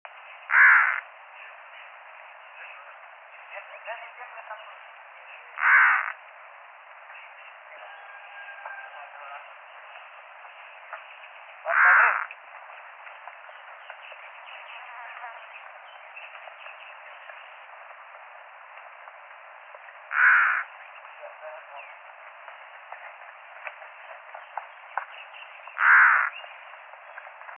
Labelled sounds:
Barred Antshrike (Thamnophilus doliatus)
- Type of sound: call
- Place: upper Bayano River valley, Panama province, Panama
- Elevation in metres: 100
- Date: 2005-06-25